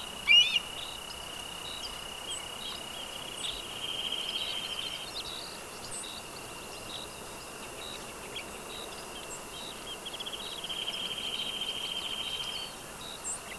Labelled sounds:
Red-tailed Hawk (Buteo jamaicensis)
- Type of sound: call